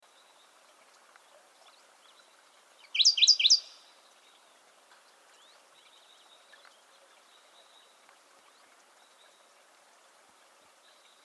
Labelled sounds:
Dusky Warbler (Phylloscopus fuscatus)
- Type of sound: song
- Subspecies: fuscatus
- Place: Mungunmorit, Töv (not exact location), Mongolia
- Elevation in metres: 1600
- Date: 2017-06-06 05:56